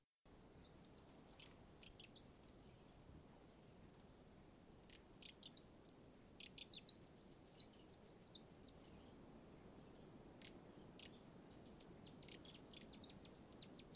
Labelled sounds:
Tyrian Metaltail (Metallura tyrianthina)
- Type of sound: call, song
- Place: SFF Iguaque, Chiquiza, Boyacá, Colombia
- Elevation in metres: 2700
- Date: 1998-02-25